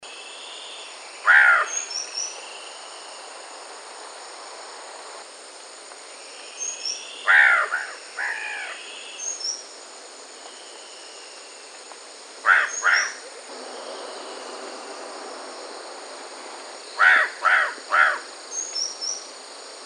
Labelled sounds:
Small Crow (Corvus samarensis)
- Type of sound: call
- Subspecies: samarensis
- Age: adult
- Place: Near waterfall trail, Samar National Park, Eastern Visayas, Philippines
- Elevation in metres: 190
- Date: 2020-02-22 07:44